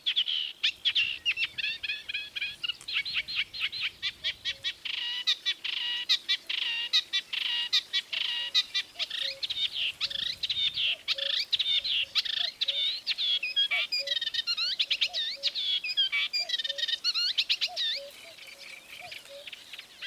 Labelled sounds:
Eurasian Reed Warbler (Acrocephalus scirpaceus)
- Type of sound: song